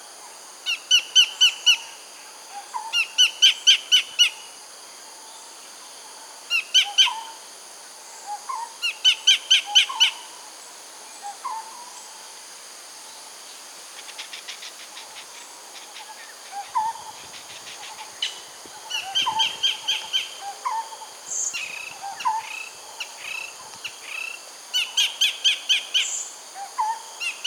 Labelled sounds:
Collared Kingfisher (Todiramphus chloris)
- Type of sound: call, song
- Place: Bukit Brown Cemetery, Singapore
- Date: 2022-01-15 08:37